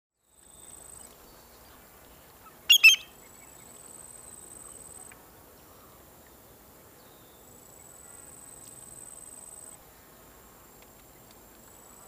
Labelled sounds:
Greater Yellowlegs (Tringa melanoleuca)
- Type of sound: call
- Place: Biolab Road, Canaveral National Seashore, Brevard County, Florida, United States
- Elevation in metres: 0
- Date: 2016-07-08 09:40
- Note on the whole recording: six present on mud